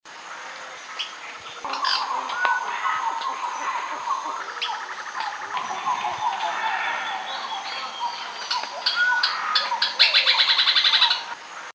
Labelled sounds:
Black-and-white Tody-Flycatcher (Poecilotriccus capitalis)
- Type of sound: call, song, calls
- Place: Rio Tapajós, Apuí, Amazonas, Brazil
- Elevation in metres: 107
- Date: 2008-03-13 6:51